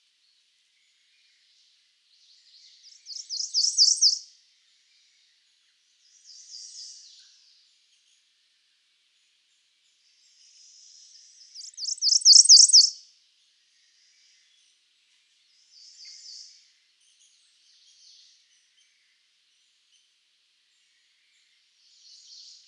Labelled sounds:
Ijima's Leaf Warbler (Phylloscopus ijimae)
- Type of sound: song